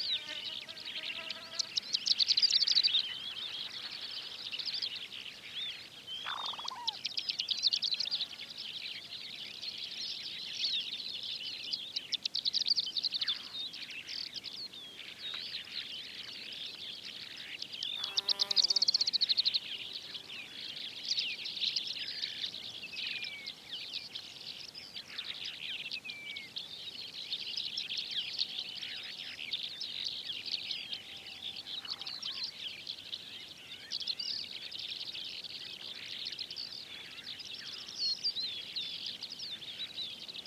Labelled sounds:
Black-bellied Sandgrouse (Pterocles orientalis)
- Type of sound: flight call